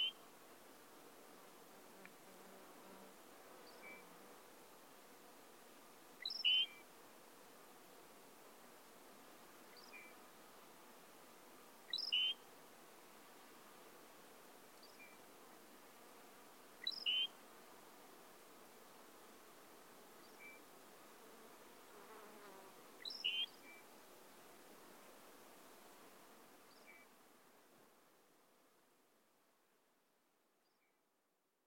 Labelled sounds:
Iberian Grey Shrike (Lanius meridionalis)
- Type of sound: song